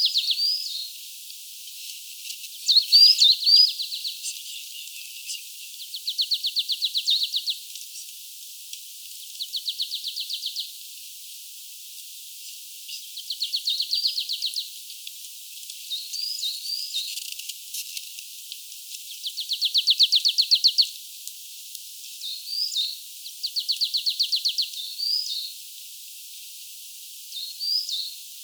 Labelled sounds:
Marsh Tit (Poecile palustris)
- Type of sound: song